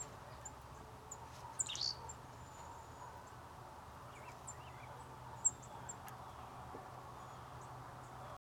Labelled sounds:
Carolina Chickadee (Poecile carolinensis)
- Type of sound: call
- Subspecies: carolinensis
- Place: Hephzibah, Richmond, Georgia, United States
- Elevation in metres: 120
- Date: 2012-02-07 14:29